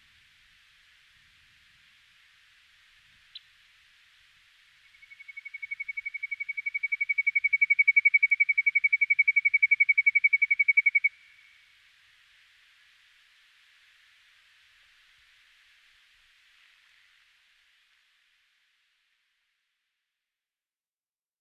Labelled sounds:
Darwin's Nothura (Nothura darwinii)
- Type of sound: song